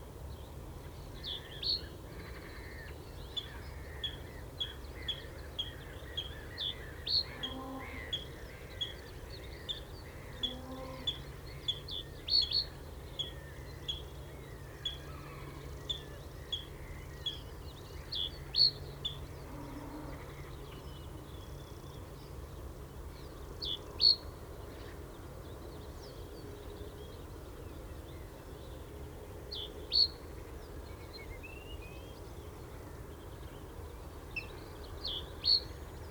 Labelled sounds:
Water Rail (Rallus aquaticus)
- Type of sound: call